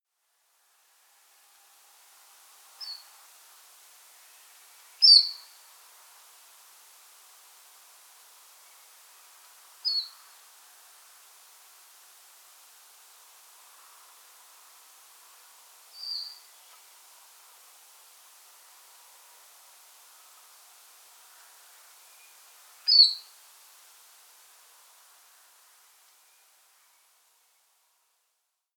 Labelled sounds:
Eurasian Coot (Fulica atra)
- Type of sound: flight call
- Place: Arnhem, Arnhem, Gelderland, Netherlands
- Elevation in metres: 10
- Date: 2018-03-14 04:35
- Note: high pitched calls